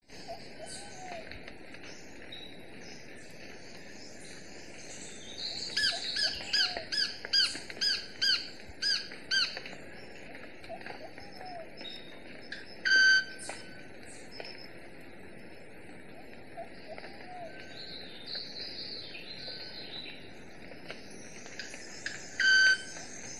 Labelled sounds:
Club-winged Manakin (Machaeropterus deliciosus)
- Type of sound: song
- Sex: male
- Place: Distrito Metropolitano de Quito, Pichincha, Ecuador
- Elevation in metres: 1600
- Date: 2013-01-26 10:00